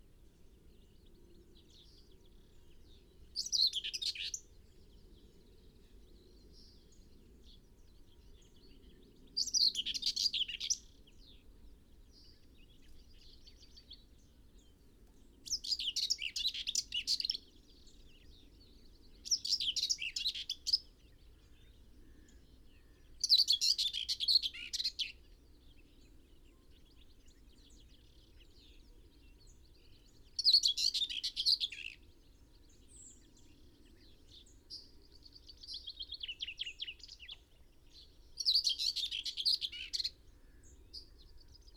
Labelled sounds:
Common Whitethroat (Curruca communis)
- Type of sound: song